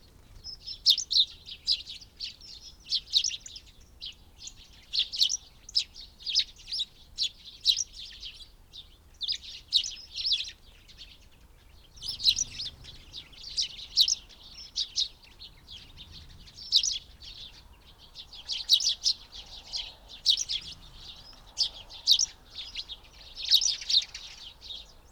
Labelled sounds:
Eurasian Tree Sparrow (Passer montanus)
- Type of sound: call